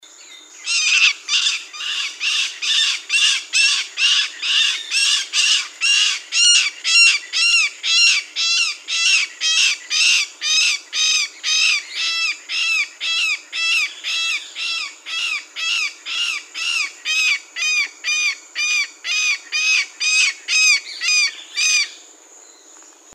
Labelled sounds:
Yellow-headed Caracara (Milvago chimachima)
- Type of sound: call
- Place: Yarinacocha, Ucayali, Peru
- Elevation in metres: 250
- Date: 2009-12-07 10:00
- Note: calls from a juvenile bird